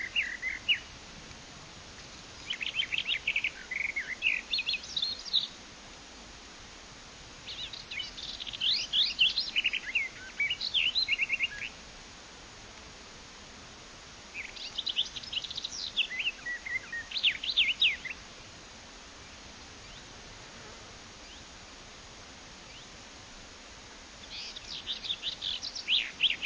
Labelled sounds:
Garden Warbler (Sylvia borin)
- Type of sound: song